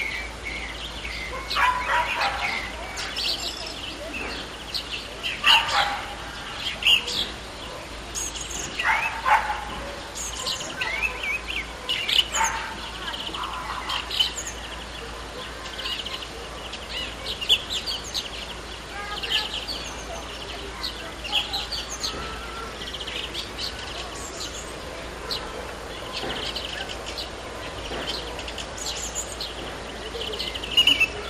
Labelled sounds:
Song Thrush (Turdus philomelos)
- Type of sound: song